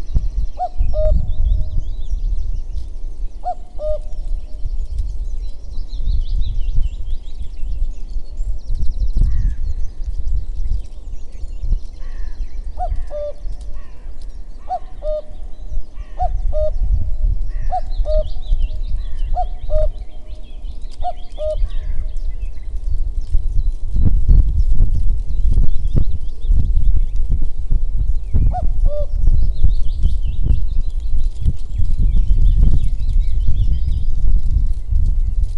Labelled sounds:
Common Cuckoo (Cuculus canorus)
- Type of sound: song